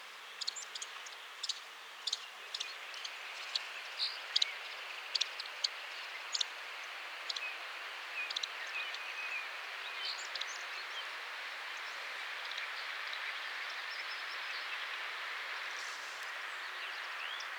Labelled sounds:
Yellowhammer (Emberiza citrinella)
- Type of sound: flight call
- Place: Saint-Pierre, Jura, Bourgogne-Franche-Comté, France
- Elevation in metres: 850
- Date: 2021-03-26 07:30